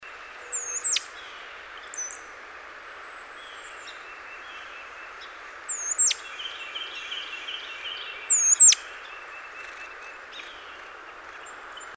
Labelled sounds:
Tufted Titmouse (Baeolophus bicolor)
- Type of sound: call
- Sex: male
- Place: Valley Forge National Historic Park (near Phoenixville), Montgomery, Pennsylvania, United States
- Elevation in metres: 20
- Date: 2014-03-16 09:39